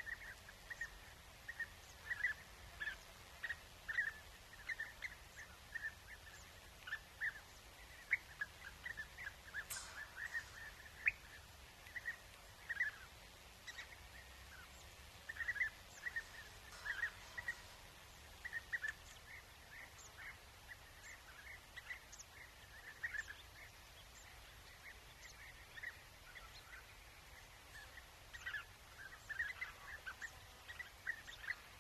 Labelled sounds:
European Bee-eater (Merops apiaster)